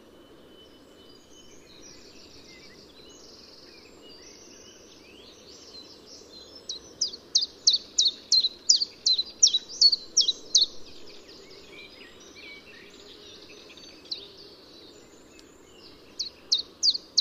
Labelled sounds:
Common Chiffchaff (Phylloscopus collybita)
- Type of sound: song